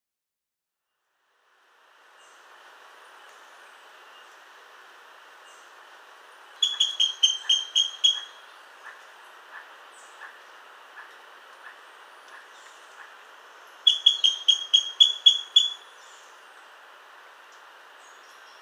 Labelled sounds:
Scale-crested Pygmy Tyrant (Lophotriccus pileatus)
- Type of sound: call, song
- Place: Reserva Natural Bellavista, Ambala, Ibagué, Tolima, Colombia
- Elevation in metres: 1700
- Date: 2017-07-28 08:30